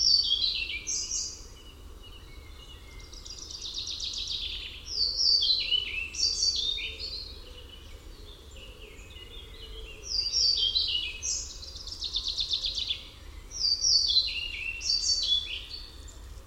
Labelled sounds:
European Pied Flycatcher (Ficedula hypoleuca)
- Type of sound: song